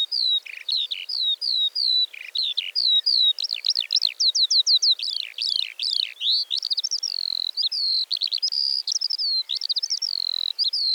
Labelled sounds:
Eurasian Skylark (Alauda arvensis)
- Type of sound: song